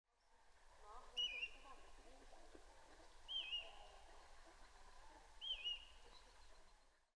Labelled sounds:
Grey Plover (Pluvialis squatarola)
- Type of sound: call, flight call
- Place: Akcja Siemianowka Bird Ringing Station (near Siemianowka), Podlaskie Voivodeship, Poland
- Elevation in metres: 150
- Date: 2020-10-14 17:30